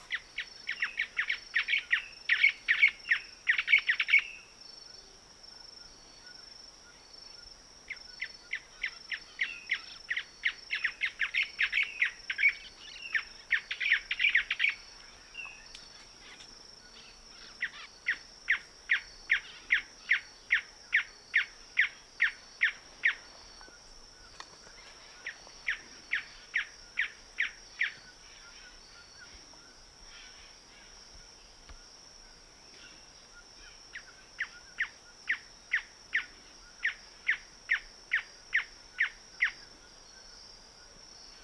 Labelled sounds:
Southern White-fringed Antwren (Formicivora grisea)
- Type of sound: call